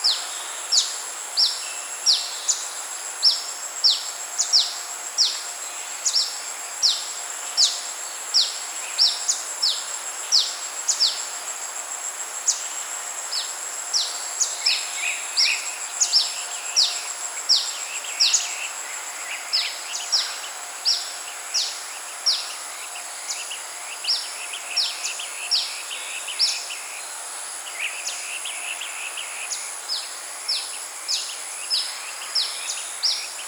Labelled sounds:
Brown-throated Sunbird (Anthreptes malacensis)
- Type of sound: call